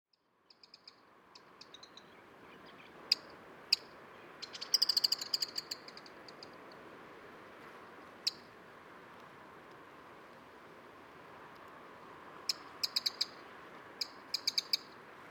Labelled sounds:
Subdesert Brush Warbler (Nesillas lantzii)
- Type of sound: call
- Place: Anakao Ocean Lodge, Madagascar
- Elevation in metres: 10
- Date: 2015-11-06 17:00